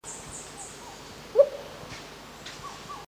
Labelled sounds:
Pitta-like Ground Roller (Atelornis pittoides)
- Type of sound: song
- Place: Ranomafana trail, Ranomafana NP, Fianarantsoa Prov., Madagascar
- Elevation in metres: 1200
- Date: 2001-11-27